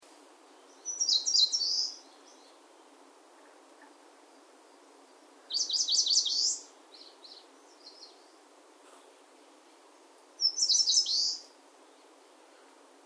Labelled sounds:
Eastern Crowned Warbler (Phylloscopus coronatus)
- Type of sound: song
- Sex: male
- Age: adult
- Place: Daejeon, Daejeon, South Korea
- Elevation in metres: 130
- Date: 2018-05-03 09:00